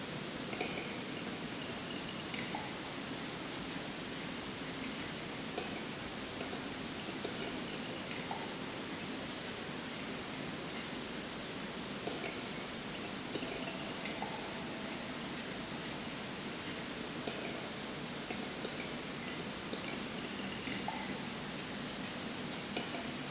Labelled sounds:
Western Capercaillie (Tetrao urogallus)
- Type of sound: song